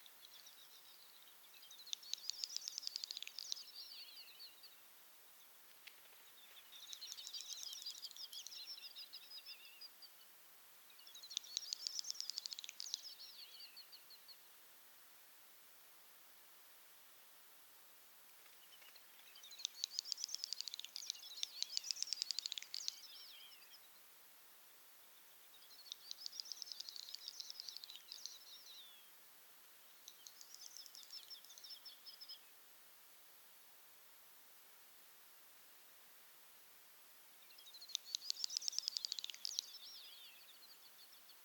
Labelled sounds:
Great Snipe (Gallinago media)
- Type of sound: song